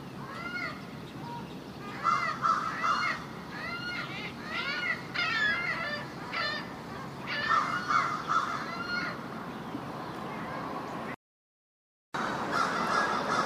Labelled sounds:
Ring-billed Gull (Larus delawarensis)
- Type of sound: call